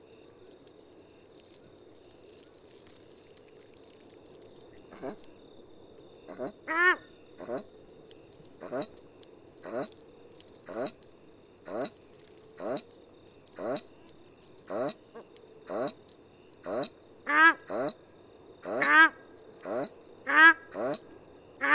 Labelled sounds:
Australian Shelduck (Tadorna tadornoides)
- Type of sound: call